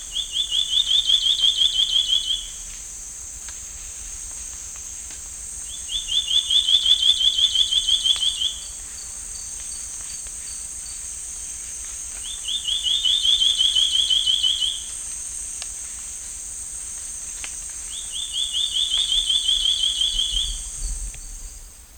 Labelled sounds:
Rose-breasted Chat (Granatellus pelzelni)
- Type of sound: song